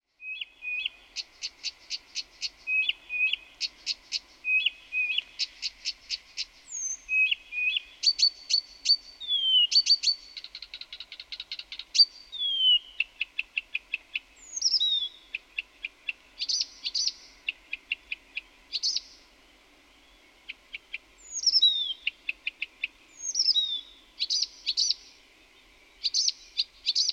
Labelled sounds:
Blyth's Reed Warbler (Acrocephalus dumetorum)
- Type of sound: song
- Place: Umeå Municipality, Västerbottens län, Sweden
- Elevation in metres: 30
- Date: 2023-06-24 22:30